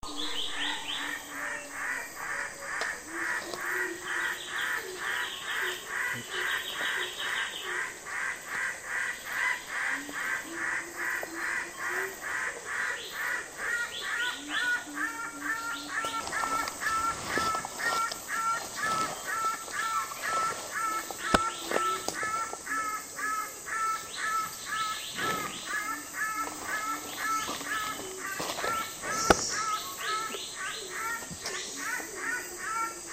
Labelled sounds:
King Bird-of-paradise (Cicinnurus regius)
- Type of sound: call
- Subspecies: coccineifrons
- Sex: male
- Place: Karawari Lodge, East Sepik Province, Papua New Guinea
- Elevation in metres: 50
- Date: 2017-09-30 09:30
- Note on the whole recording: A male in very intense mode, calling to several females who had come into the vine tangle high in the tree in the forest downriver from Karawari Lodge